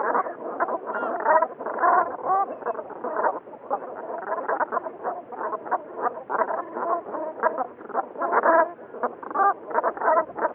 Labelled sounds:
Brant Goose (Branta bernicla)